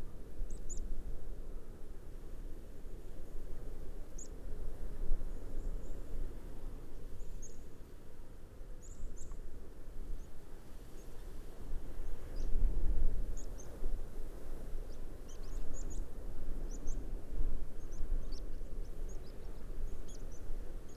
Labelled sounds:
Meadow Pipit (Anthus pratensis)